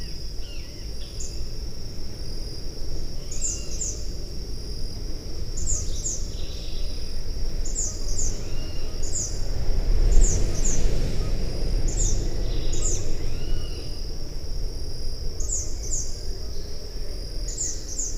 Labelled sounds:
Chestnut-vented Conebill (Conirostrum speciosum)
- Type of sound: call